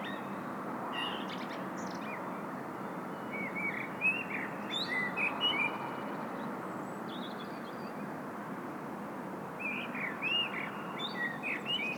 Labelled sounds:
Common Blackbird (Turdus merula)